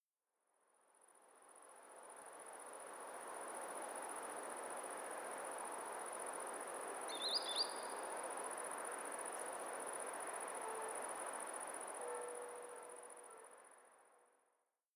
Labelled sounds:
Green Sandpiper (Tringa ochropus)
- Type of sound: nocturnal flight call
- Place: Poznań, Poznań, wielkopolskie, Poland
- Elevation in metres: 90
- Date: 2019-07-29 01:00
- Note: High Pass Filter (24dB/500Hz)